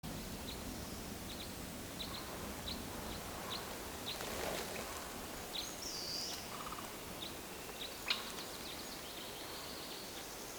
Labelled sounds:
Red Crossbill (Loxia curvirostra)
- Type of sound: flight call
- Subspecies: japonica
- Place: Mikhaylovskiy rayon, Primorskiy kray, Russian Federation
- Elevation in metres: 260
- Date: 2015-04-28 08:00